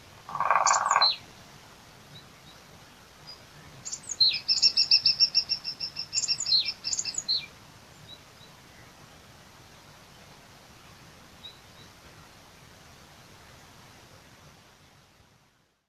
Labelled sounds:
Lesser Spotted Woodpecker (Dryobates minor)